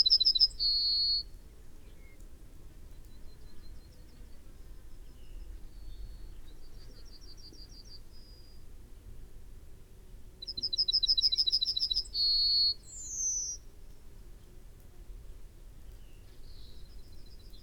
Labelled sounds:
Yellowhammer (Emberiza citrinella)
- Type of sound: song